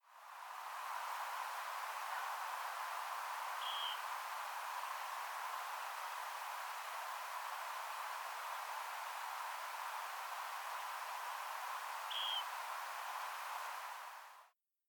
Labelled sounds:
Dunlin (Calidris alpina)
- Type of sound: nocturnal flight call
- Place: Stockholm, Stockholm Municipality, Stockholms län, Sweden
- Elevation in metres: 40
- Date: 2020-08-28 22:30